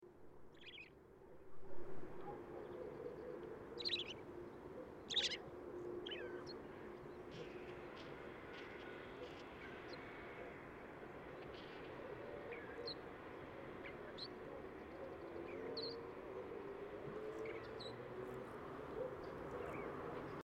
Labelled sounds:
Iberian Grey Shrike (Lanius meridionalis)
- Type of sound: song
- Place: Marina Alta (near Xàbia), Alicante, Comunidad Valenciana, Spain
- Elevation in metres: 30
- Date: 2018-08-24 08:30